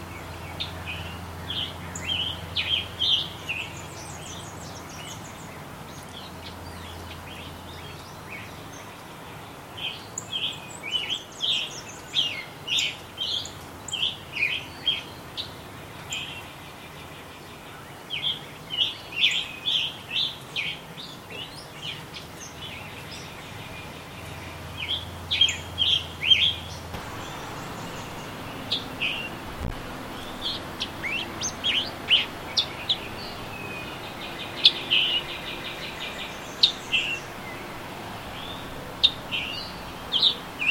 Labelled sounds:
Scarlet Tanager (Piranga olivacea)
- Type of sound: song